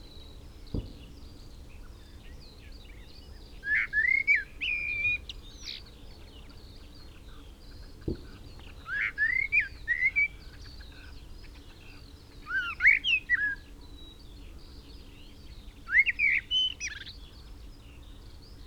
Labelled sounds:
Common Blackbird (Turdus merula)
- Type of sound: song